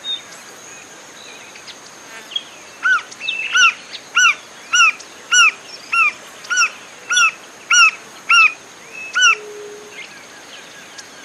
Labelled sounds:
Green-barred Woodpecker (Colaptes melanochloros)
- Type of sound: call
- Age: adult
- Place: Uruguaiana, Rio Grande do Sul, Brazil
- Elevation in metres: 60
- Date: 2021-11-02 13:43